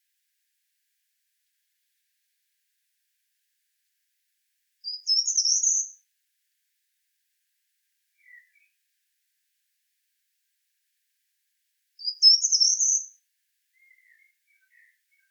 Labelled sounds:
Short-toed Treecreeper (Certhia brachydactyla)
- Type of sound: song